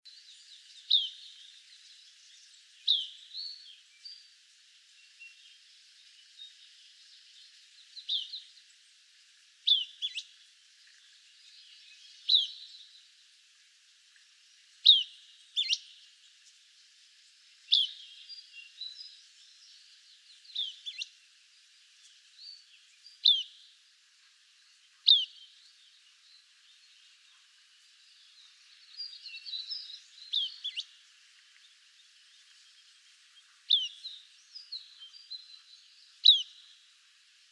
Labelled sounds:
Hammond's Flycatcher (Empidonax hammondii)
- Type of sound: call, phrases
- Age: adult
- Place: Lower Penstemon CG, South Hills, Idaho, United States
- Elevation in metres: 2000
- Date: 2018-06-13 18:03
- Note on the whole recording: phrases from a high perch, 15 m up on dead branches on top of a live pine; peer-pewit of Pieplow W (p. 268)